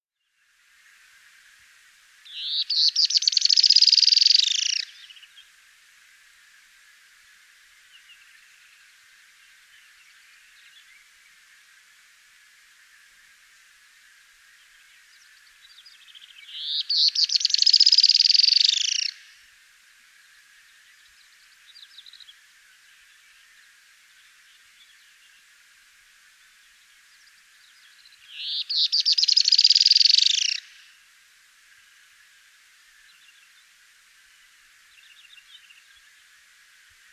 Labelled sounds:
Line-fronted Canastero (Asthenes urubambensis)
- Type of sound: song
- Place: Bosque Unchog, Huánuco, Peru
- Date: 2008-07-29 06:30
- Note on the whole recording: ID certainty 100%. (Archiv. tape 533 side A track 88 seq. A)